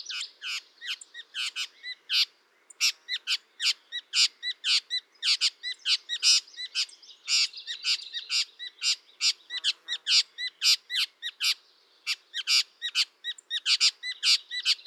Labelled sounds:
Chinese Babax (Pterorhinus lanceolatus)
- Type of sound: call